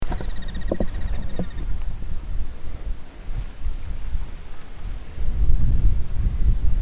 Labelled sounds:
Ibera Seedeater (Sporophila digiacomoi)
- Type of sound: call
- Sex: male
- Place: Estancia El Tránsito (CLT), Corrientes (Ibera), Argentina
- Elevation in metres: 50
- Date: 2011-12-15 12:00
- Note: Ind. 24 Sporophila digiacomoi sp. nov. (Lopez-Lanus 2015). BLL 341-053. MACN 72856. Corte original total (especimen acustico para estudio)